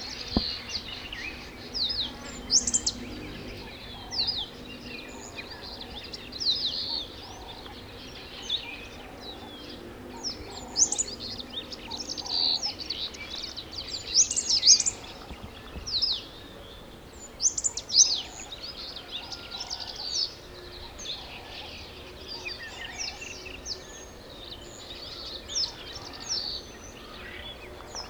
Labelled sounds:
Fairy Flycatcher (Stenostira scita)
- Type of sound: call